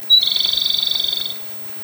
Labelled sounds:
Japanese Robin (Larvivora akahige)
- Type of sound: song
- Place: Forest west of Lake Onneto, near Nemuro, Hokkaido, Japan
- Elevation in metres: 40
- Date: 2012-05-24
- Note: We identified the bird by voice but did not see it